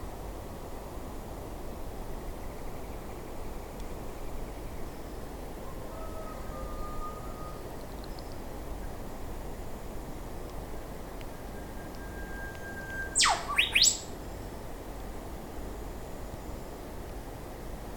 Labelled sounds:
Eastern Whipbird (Psophodes olivaceus)